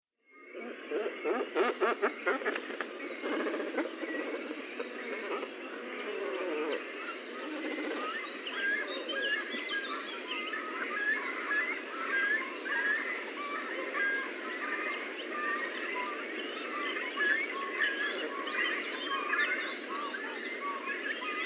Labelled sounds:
Great Cormorant (Phalacrocorax carbo)